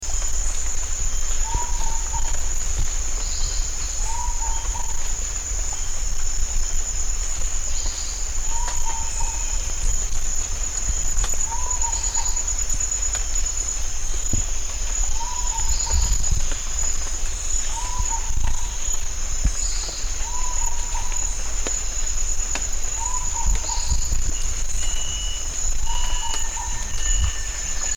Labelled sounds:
Dusky Pigeon (Patagioenas goodsoni)
- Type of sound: song
- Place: Durango, Esmeraldas, Ecuador
- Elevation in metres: 300
- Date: 2006-06-05 8:45